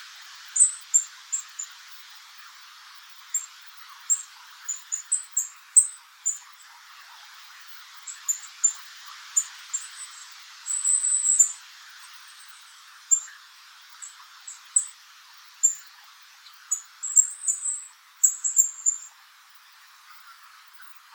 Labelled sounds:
Long-tailed Tit (Aegithalos caudatus)
- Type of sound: call